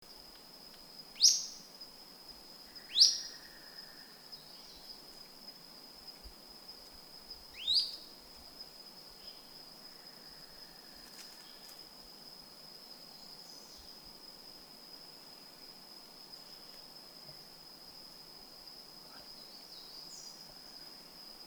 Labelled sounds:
Olivaceous Woodcreeper (Sittasomus griseicapillus)
- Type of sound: call
- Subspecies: sylviellus
- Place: Monte Alegre, Telêmaco Borba, Paraná, Brazil
- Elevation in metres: 850
- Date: 2014-02-21 07:00